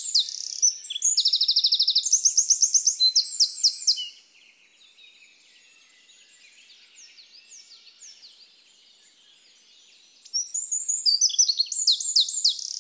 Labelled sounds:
Eurasian Wren (Troglodytes troglodytes)
- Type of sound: song